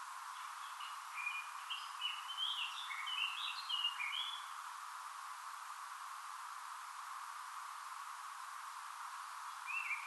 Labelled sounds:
Eurasian Blackcap (Sylvia atricapilla)
- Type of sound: song